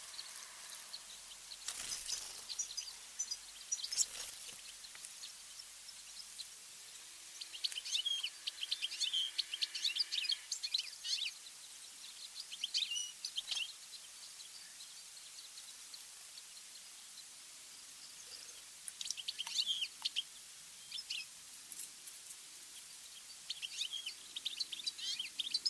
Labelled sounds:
European Goldfinch (Carduelis carduelis)